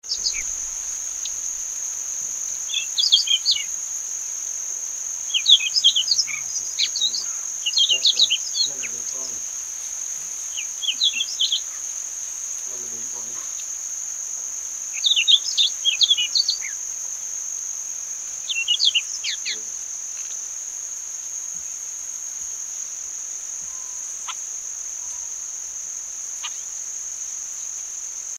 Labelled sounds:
Chinese Rubythroat (Calliope tschebaiewi)
- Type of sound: song
- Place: Kaziranga National Park (watch tower), Golaghat, Assam, India
- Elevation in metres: 70
- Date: 2012-11-23 10:00
- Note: At least one bird seen here in tall grass, I think this bird was responding to playback that the local guide was playing thinking it was a Slender-billed Babbler. I was not using playback but did use this recording to then draw the bird in for an ID